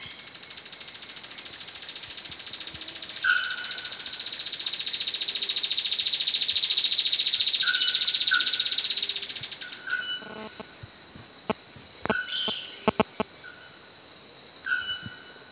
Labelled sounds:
Olivaceous Woodcreeper (Sittasomus griseicapillus)
- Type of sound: ratle
- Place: Reserva Natural del Bosque Mbaracayú, Paraguay
- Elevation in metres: 170
- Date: 2014-09-12 07:00